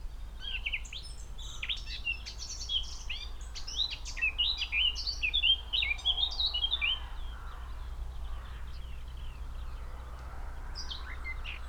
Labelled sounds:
Eurasian Blackcap (Sylvia atricapilla)
- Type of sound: song